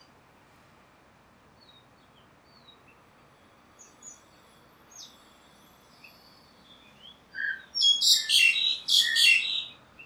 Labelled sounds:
Black-collared Starling (Gracupica nigricollis)
- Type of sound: song